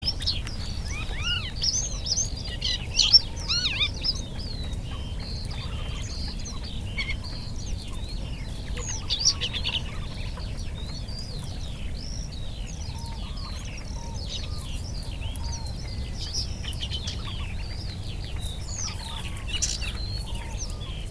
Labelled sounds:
Paddyfield Warbler (Acrocephalus agricola)
- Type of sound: song
- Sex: male
- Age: adult
- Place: Abzelilovskiy rayon, Respublika Bashkortostan, Russian Federation
- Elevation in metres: 400
- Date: 2016-05-06 06:00